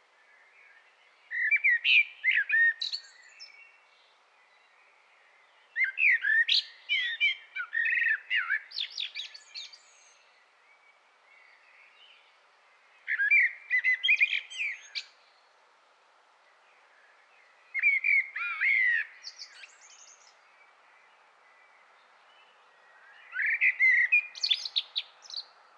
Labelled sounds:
Common Blackbird (Turdus merula)
- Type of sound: song